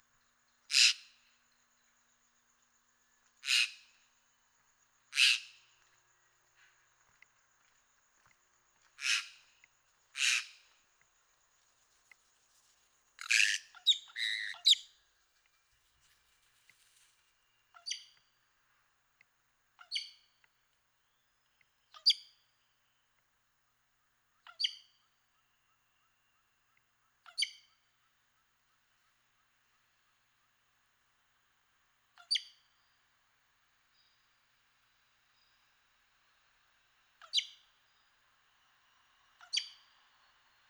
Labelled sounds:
White-throated Magpie-Jay (Calocitta formosa)
- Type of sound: call
- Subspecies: formosa
- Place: Crucecita, Santa María Huatulco, Oaxaca, Mexico
- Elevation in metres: 40
- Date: 2024-03-15 06:07